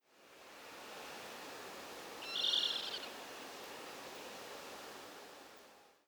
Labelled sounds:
Water Rail (Rallus aquaticus)
- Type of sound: nocturnal flight call
- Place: Tarnos, Landes, Nouvelle-Aquitaine, France
- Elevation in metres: 40
- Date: 2020-09-16 23:51